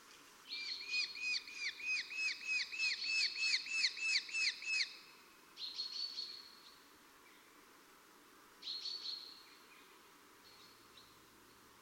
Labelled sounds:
Eurasian Hobby (Falco subbuteo)
- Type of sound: begging call